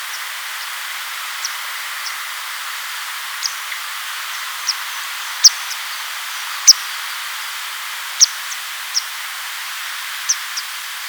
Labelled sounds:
Grey Wagtail (Motacilla cinerea)
- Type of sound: flight call
- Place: Baikal Ringing Station, Tankhoy, Irkutsk, Russian Federation
- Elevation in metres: 440
- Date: 2018-05-16 09:45
- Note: Volume increase and high pass filter used. Bird on migration - flyby